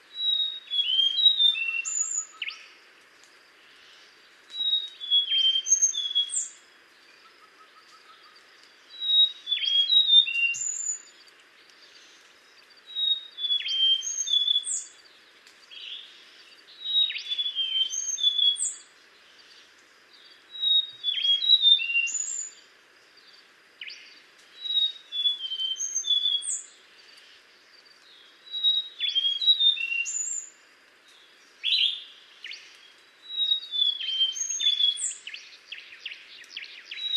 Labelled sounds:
Brown Scrub Robin (Cercotrichas signata)
- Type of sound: song